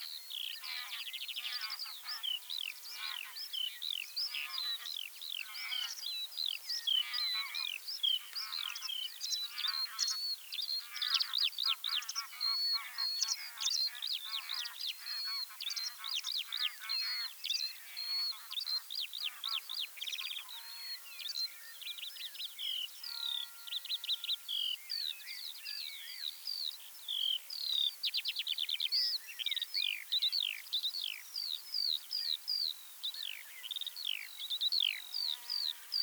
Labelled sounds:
Eurasian Skylark (Alauda arvensis)
- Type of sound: song